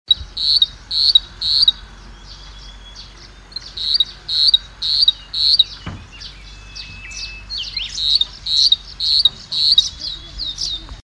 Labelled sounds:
Russet Bush Warbler (Locustella mandelli)
- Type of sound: song
- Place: Chendebi, Trongsa, Bhutan
- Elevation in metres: 2400
- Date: 2019-03-22 07:00